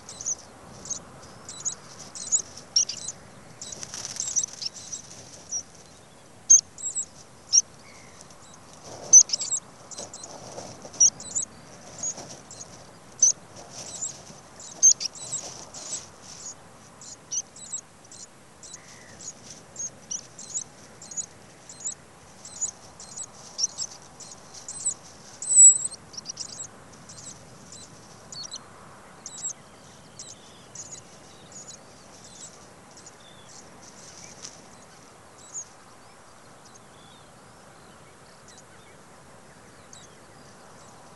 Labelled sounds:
Meadow Pipit (Anthus pratensis)
- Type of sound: begging call